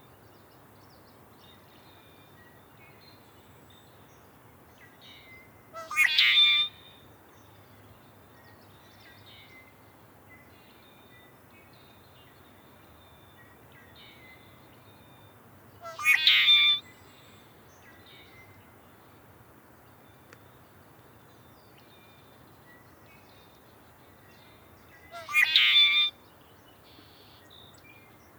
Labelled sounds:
Red-winged Blackbird (Agelaius phoeniceus)